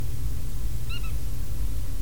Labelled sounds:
Bar-tailed Godwit (Limosa lapponica)
- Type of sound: flight call, nocturnal flight call
- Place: Great Britain (near Hunmanby), North Yorkshire, England, United Kingdom
- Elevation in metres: 60
- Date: 2020-08-08 02:52